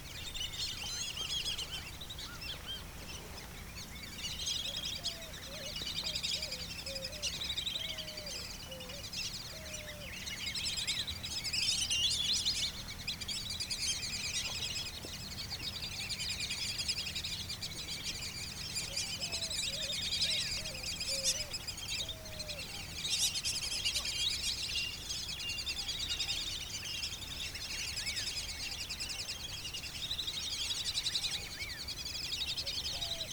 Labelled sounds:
Black-bellied Whistling Duck (Dendrocygna autumnalis)